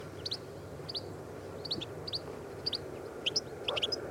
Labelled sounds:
European Goldfinch (Carduelis carduelis)
- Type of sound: flight call
- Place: Carolles, Manche, Normandie, France
- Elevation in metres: 40
- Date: 2021-11-09 08:30